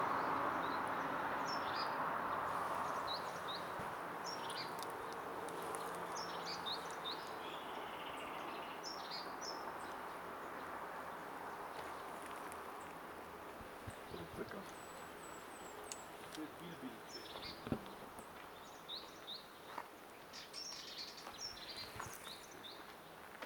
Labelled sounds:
African Blue Tit (Cyanistes teneriffae)
- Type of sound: call
- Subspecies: ultramarinus
- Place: Oukaimeden, Al Haouz, Marrakesh-Safi, Morocco
- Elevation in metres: 2600
- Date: 2022-03-04 09:00